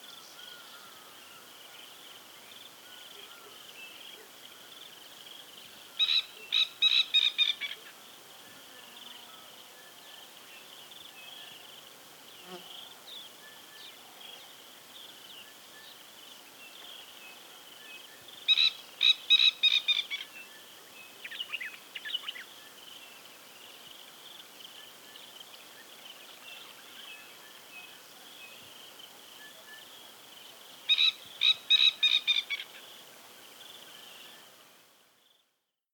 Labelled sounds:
Coqui Francolin (Campocolinus coqui)
- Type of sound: song